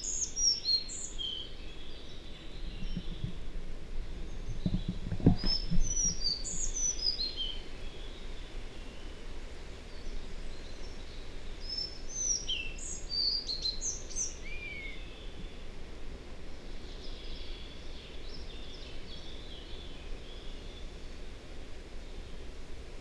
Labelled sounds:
Collared Flycatcher (Ficedula albicollis)